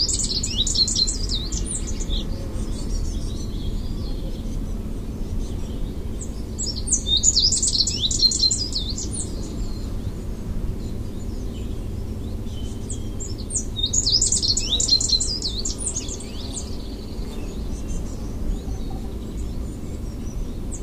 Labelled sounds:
Rock Bunting (Emberiza cia)
- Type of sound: song